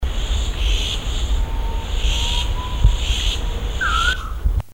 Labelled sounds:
Red-legged Tinamou (Crypturellus erythropus)
- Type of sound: Song
- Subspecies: idoneus
- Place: Reserva Los Besotes_Vereda Los Besotes (Cerro Los Besotes), municipio Valledupar, Cesar, Colombia
- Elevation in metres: 360
- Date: 2001-05-22 10:19